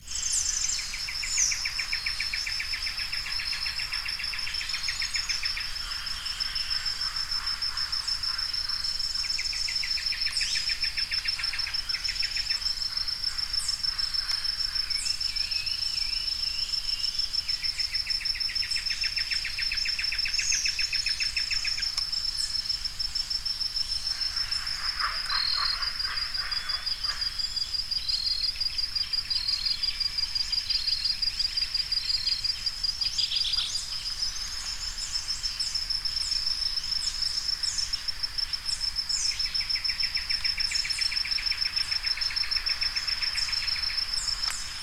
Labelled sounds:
Black-hooded Antwren (Formicivora erythronotos)
- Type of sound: song
- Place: Angra dos Reis, Rio de Janeiro, Brazil
- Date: 2004-07-26 08:15
- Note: ID certainty 100%. (Archiv. tape 324 side B track 15 seq. A)